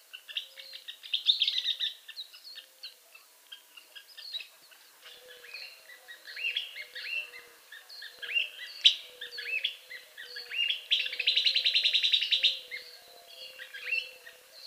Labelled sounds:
Western Kingbird (Tyrannus verticalis)